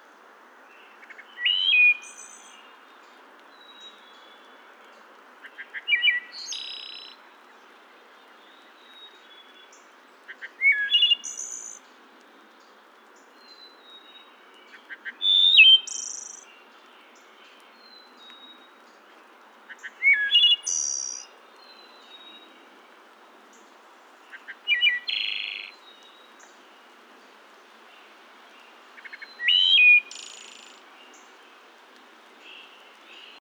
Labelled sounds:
Wood Thrush (Hylocichla mustelina)
- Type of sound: song